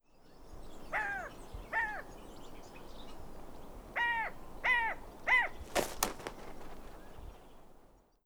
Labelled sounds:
Common Buzzard (Buteo buteo)
- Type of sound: call
- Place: Valencia de Don Juan (near Cillanueva), León, Castilla y León, Spain
- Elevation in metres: 850
- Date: 2024-03-29 16:00